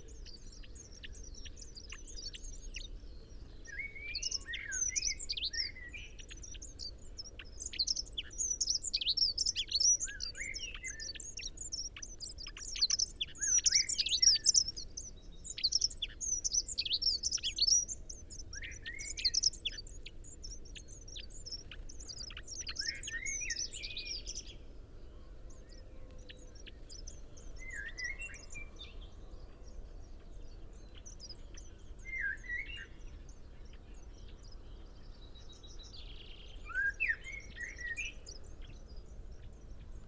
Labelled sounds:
Dunnock (Prunella modularis)
- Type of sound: song